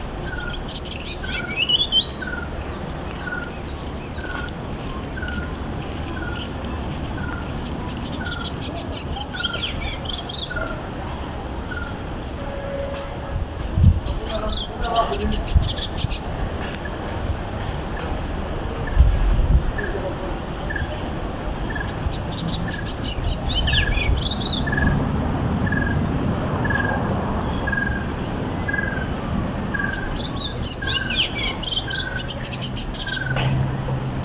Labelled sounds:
Western Olivaceous Warbler (Iduna opaca)
- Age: adult
- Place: University Campus, Maiduguri, Borno, Nigeria
- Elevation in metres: 340
- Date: 2020-09-11 11:30